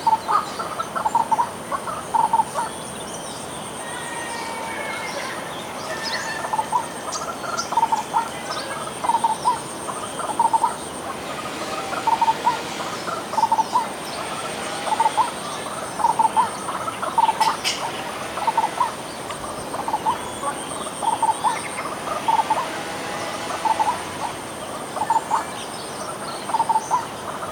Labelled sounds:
White-breasted Waterhen (Amaurornis phoenicurus)
- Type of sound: call